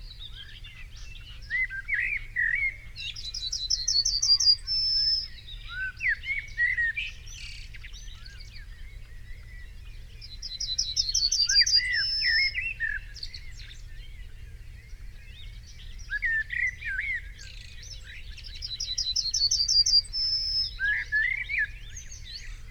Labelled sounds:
Yellowhammer (Emberiza citrinella)
- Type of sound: song